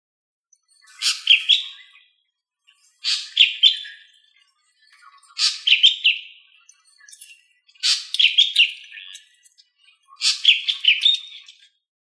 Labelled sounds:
Black Drongo (Dicrurus macrocercus)
- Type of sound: song
- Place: Yingjiang, Dehong, Yunnan, China
- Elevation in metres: 700
- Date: 2018-12-29 08:00